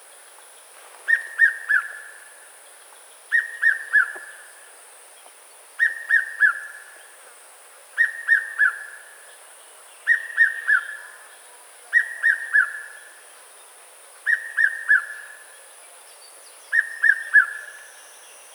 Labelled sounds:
Red-chested Cuckoo (Cuculus solitarius)
- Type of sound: song
- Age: adult
- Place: Sinchã Cherno, Buba, Quinara, Guinea-Bissau
- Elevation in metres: 30
- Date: 2023-06-11 12:30